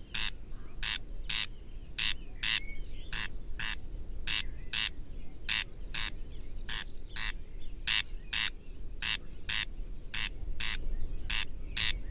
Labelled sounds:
Corn Crake (Crex crex)
- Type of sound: song